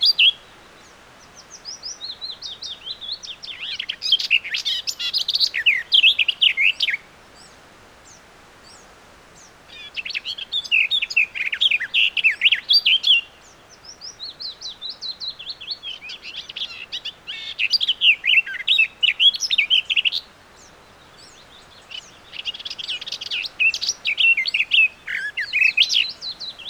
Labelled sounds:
Garden Warbler (Sylvia borin)